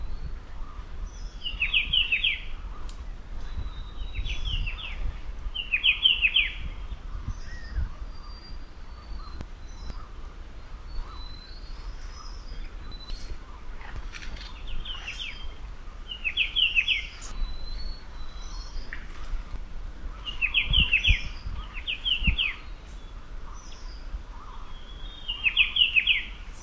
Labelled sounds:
Blyth's Shrike-babbler (Pteruthius aeralatus)
- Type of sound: song
- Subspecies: validirostris
- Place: Hempeupet, Barail Hills south of Jatinga / Haflong, North Cachar, Assam, India
- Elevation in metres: 1700
- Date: 2015-03-08 12:00
- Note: Canopy of a tall tree. Mixed oak forest below the Hempeupet ridge. There was also a Black-eared Shrike Babbler in the canopy. But this recording is most likely White-browed (Blyth's) Shrike-babbler even though it sounds a bit different (3 syllable note)